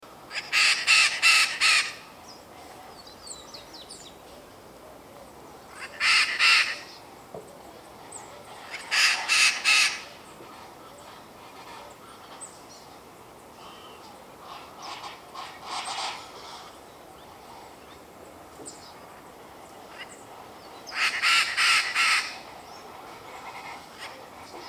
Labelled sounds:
Chestnut-fronted Macaw (Ara severus)
- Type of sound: call
- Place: Zanjón del Burro, Cali, Valle del Cauca, Colombia
- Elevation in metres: 950
- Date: 2018-09-04 07:30